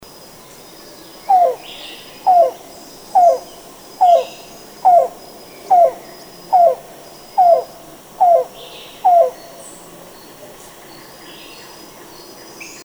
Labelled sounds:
Pearly-breasted Cuckoo (Coccyzus euleri)
- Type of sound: canto
- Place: Sede do PARNA, Ubajara-CE, Ceará, Brazil
- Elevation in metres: 880
- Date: 2017-02-18 16:15
- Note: habitat:Floresta úmida; recorder:Sony PCM-M10; microphone:Sennheiser ME-066; volume setting:6.; weather:Nublado